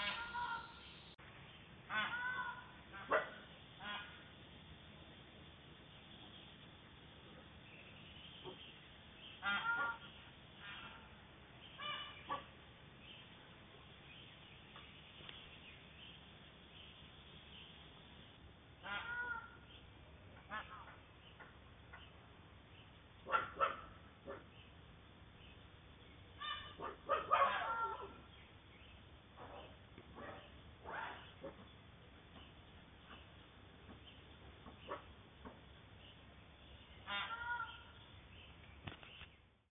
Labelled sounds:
Indian Peafowl (Pavo cristatus)
- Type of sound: call